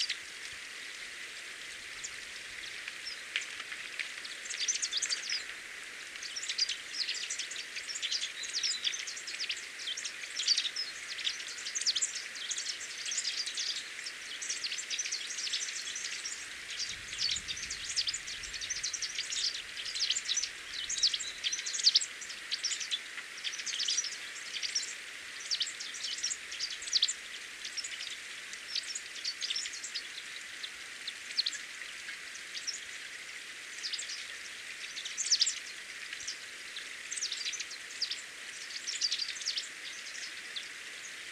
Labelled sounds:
Giant Conebill (Conirostrum binghami)
- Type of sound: song